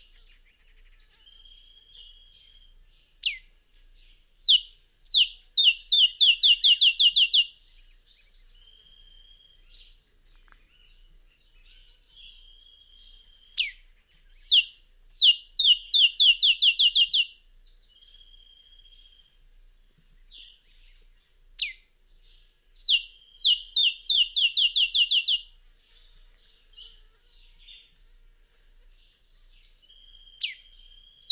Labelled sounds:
Olive Sparrow (Arremonops rufivirgatus)
- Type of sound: song